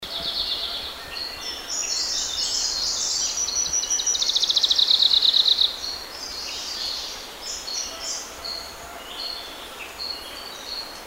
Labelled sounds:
Stripe-throated Jery (Neomixis striatigula)
- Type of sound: song
- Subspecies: sclateri
- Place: Mantadia National Park, Moramanga, Toamasina, Madagascar
- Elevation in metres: 950
- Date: 2013-11-17 10:30